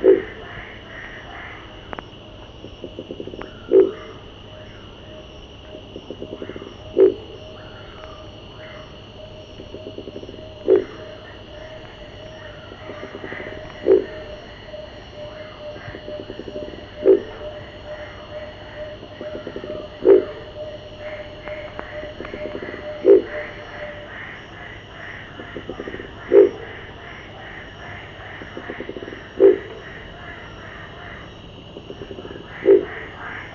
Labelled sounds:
Crested Owl (Lophostrix cristata)
- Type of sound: song